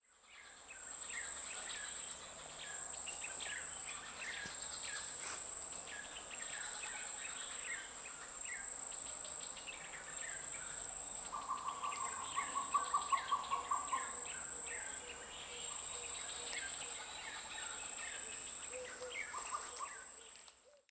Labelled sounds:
Grey-headed Bristlebill (Bleda canicapillus)
- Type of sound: song
- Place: Pirang-Bonto Park, Gambia
- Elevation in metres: 20
- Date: 2023-11-19 14:30